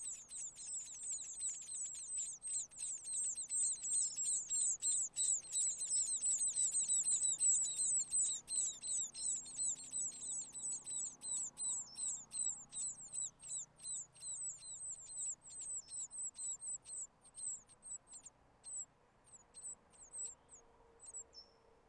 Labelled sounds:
Short-toed Treecreeper (Certhia brachydactyla)
- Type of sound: begging call
- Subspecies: brachydactyla
- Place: Main-Kinzig-Kreis (near Gutsbezirk Spessart), Darmstadt, Hessen, Germany
- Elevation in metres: 380
- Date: 2016-07-01 12:00
- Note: 5 nestlings calling. Adult is calling in the background